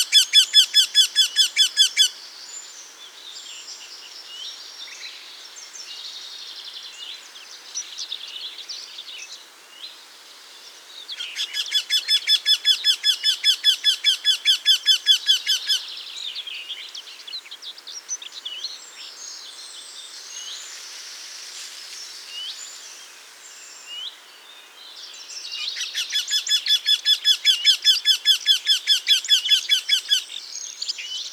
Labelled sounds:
Eurasian Wryneck (Jynx torquilla)
- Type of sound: song